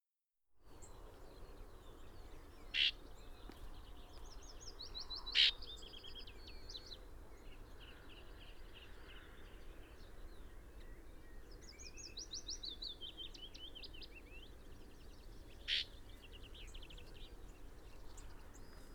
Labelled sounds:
Common Whitethroat (Curruca communis)
- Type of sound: call
- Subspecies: communis
- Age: adult
- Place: Ryedale Disrict, (near Helperthorpe), North Yorkshire, England, United Kingdom
- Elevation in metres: 80
- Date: 2020-05-13 08:24